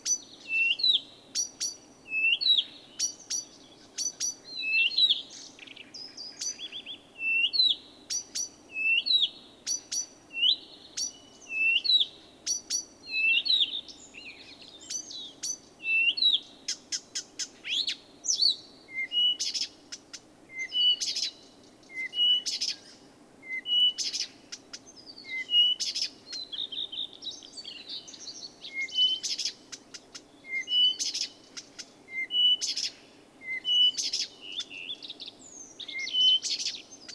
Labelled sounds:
Blyth's Reed Warbler (Acrocephalus dumetorum)